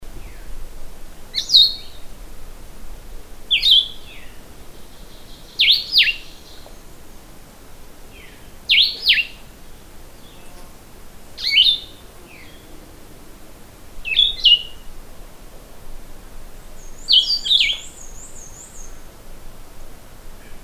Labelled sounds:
Blue-headed Vireo (Vireo solitarius)
- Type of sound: song
- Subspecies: alticola
- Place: Cherohala Skyway, Hooper Bald, Nantahala National Forest, North Carolina, United States
- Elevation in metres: 1649
- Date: 2011-05-26